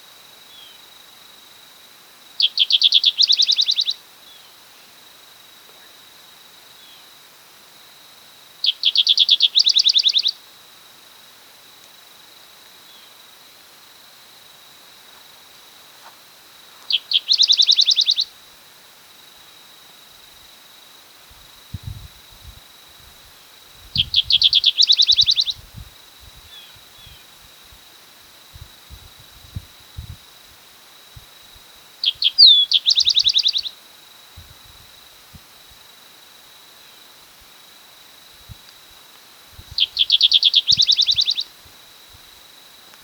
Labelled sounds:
Eastern Towhee (Pipilo erythrophthalmus)
- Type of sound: song
- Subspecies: alleni
- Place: Avon Park Air Force Range, Avon Park, Polk County, Florida, United States
- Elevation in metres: 20
- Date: 2017-01-21 08:00